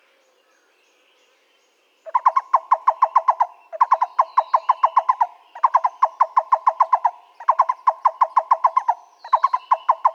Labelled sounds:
Chinese Barbet (Psilopogon faber)
- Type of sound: song
- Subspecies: sini
- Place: Kap Lung Forest Trail, Tai Mo Shan, Hong Kong, China
- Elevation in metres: 300
- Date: 2020-04-15 08:00
- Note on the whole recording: Evergreen broadleaf secondary forest. A relatively recent colonist. Normalised, 24dB HP 500Hz